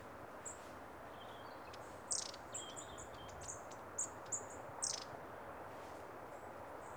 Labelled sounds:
Long-tailed Tit (Aegithalos caudatus)
- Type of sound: call
- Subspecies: europaeus
- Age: adult
- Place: Park am Weidengrund (near Berlin), Berlin, Germany
- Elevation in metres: 60
- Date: 2022-10-30 15:30